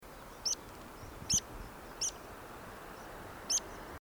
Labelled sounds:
Water Pipit (Anthus spinoletta)
- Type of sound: flight call
- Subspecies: coutellii
- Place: Stepantsminda (Kazbegi), Caucasius Mountains, Georgia
- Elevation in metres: 3700
- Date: 2013-07-10 10:00